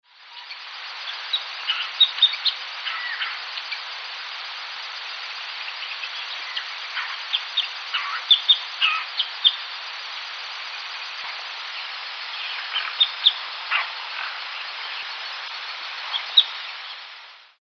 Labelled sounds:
Rufous-sided Crake (Laterallus melanophaius)
- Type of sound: call
- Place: Acambuco, Tartagal, Salta, Argentina
- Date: 2005-09-30